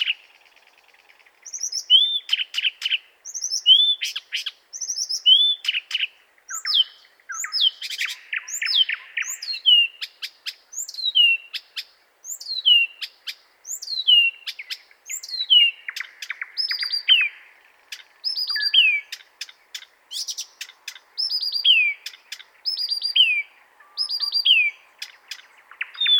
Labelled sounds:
Blyth's Reed Warbler (Acrocephalus dumetorum)
- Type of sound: song